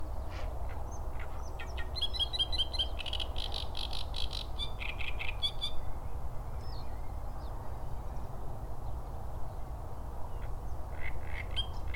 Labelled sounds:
Great Reed Warbler (Acrocephalus arundinaceus)
- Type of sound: song
- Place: Great Britain (near Sutton on Trent), Nottinghamshire, England, United Kingdom
- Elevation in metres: 10
- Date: 2021-06-15 19:00